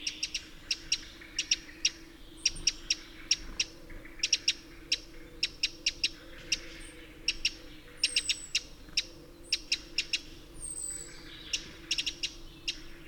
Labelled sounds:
Eurasian Wren (Troglodytes troglodytes)
- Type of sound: alarm call